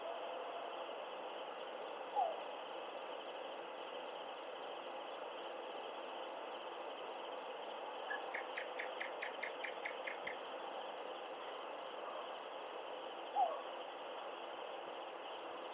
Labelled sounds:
Collared Scops Owl (Otus lettia)
- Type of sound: song
- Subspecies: lettia
- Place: Nong Sarai, Pak Chong District, Nakhon Ratchasima, Thailand
- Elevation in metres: 440
- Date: 2024-02-15 19:46